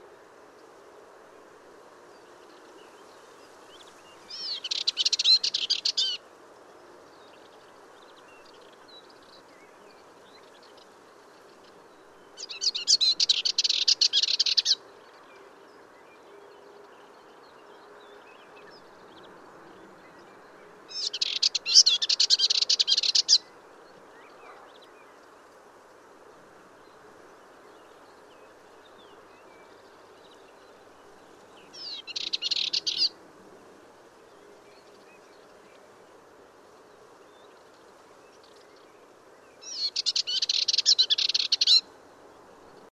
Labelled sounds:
Sardinian Warbler (Curruca melanocephala)
- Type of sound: song